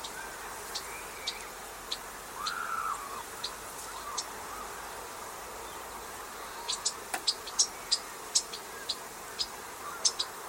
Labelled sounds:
Cetti's Warbler (Cettia cetti)
- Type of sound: begging call, call
- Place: Estuário do Âncora, Caminha, Viana do Castelo, Portugal
- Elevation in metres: 0
- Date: 2022-08-01 18:26